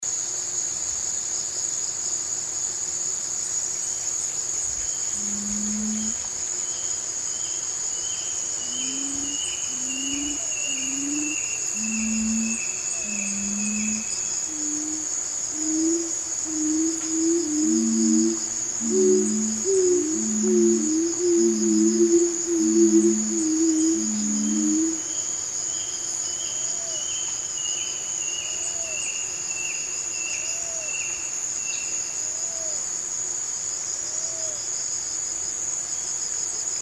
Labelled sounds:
Goliath Coucal (Centropus goliath)
- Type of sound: song
- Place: Weda, Central Halmahera, North Maluku, Indonesia
- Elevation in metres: 40
- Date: 2016-10-10 18:00